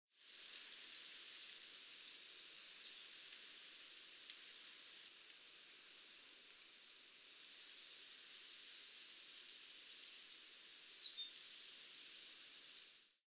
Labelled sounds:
African Spotted Creeper (Salpornis salvadori)
- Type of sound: call